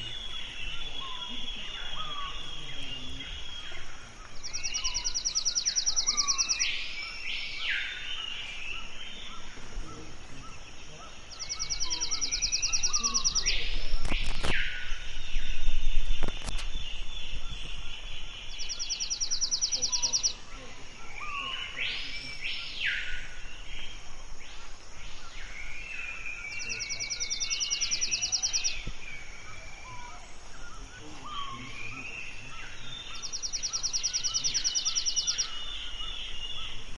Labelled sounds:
Tooth-billed Wren (Odontorchilus cinereus)
- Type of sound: song